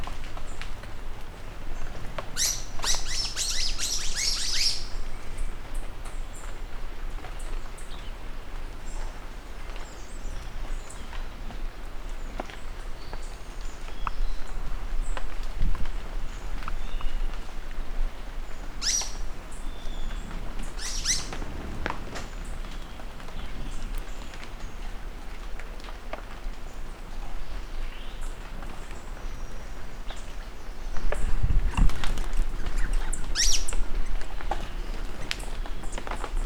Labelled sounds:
Golden-crowned Flycatcher (Myiodynastes chrysocephalus)
- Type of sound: song
- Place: Napo: 'Cabañas San Isidro', 1-2 km SW Cosanga, Ecuador
- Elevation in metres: 2100
- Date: 2024-03-09 14:58